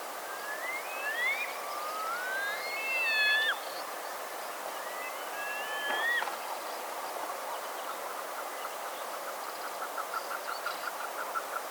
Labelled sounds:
Altai Snowcock (Tetraogallus altaicus)